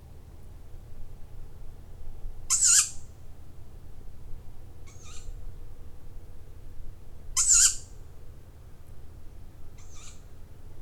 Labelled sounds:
Tawny Owl (Strix aluco)
- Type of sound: begging call